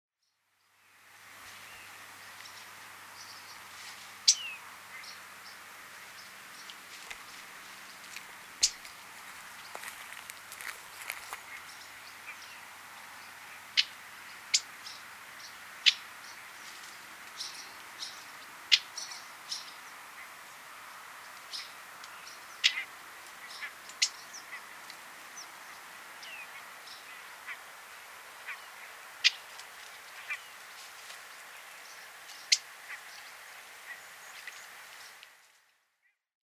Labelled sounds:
Savi's Warbler (Locustella luscinioides)
- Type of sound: call
- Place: Jaap Deensgat, Lauwersmeer, Groningen, Netherlands
- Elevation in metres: 0
- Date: 2013-09-07 09:00